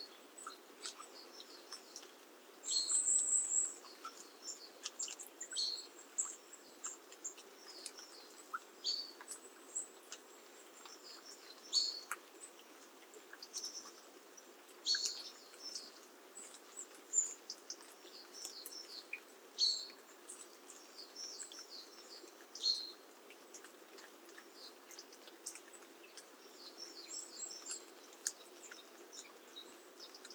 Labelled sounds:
Eurasian Nuthatch (Sitta europaea)
- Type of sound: call